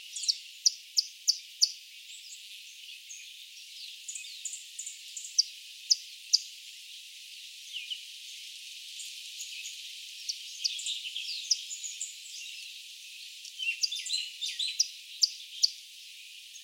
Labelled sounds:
Comoros Fody (Foudia eminentissima)
- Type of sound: call
- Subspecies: algondae
- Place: Mamoudzou, Mamoudzou, Comoros
- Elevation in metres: 20
- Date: 2017-10-16 07:00